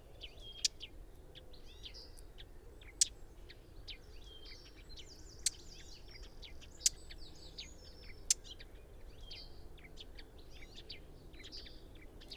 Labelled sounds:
Lesser Whitethroat (Curruca curruca)